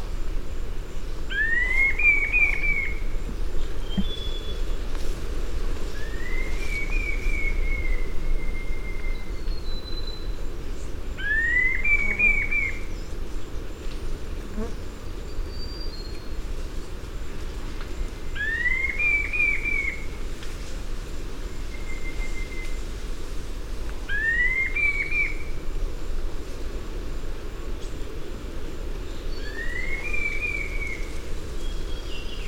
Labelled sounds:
Red-tailed Laughingthrush (Trochalopteron milnei)
- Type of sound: song